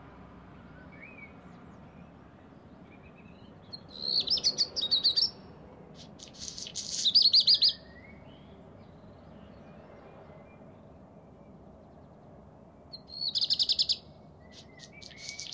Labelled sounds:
Black Redstart (Phoenicurus ochruros)
- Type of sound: song